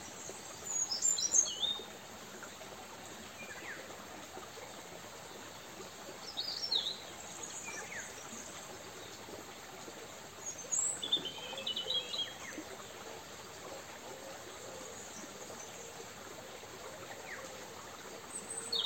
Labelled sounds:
European Robin (Erithacus rubecula)
- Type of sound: song